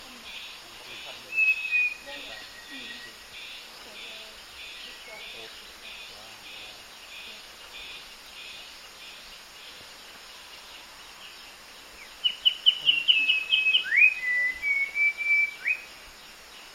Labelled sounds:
Sooty-capped Babbler (Malacopteron affine)
- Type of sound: song
- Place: Borneo Rainforest Lodge, Danum Valley, Sabah, Borneo, Malaysia
- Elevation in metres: 170
- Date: 2015-04-16 10:30